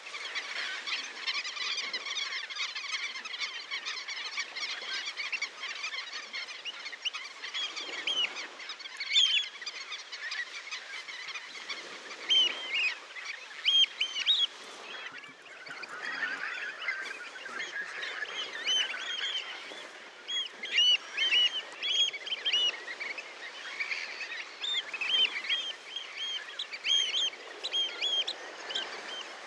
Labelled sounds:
Black-tailed Godwit (Limosa limosa)
- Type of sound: flight call
- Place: Saint-Quentin-en-Tourmont, Somme, Picardy, France
- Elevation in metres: 10
- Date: 2020-10-17 07:30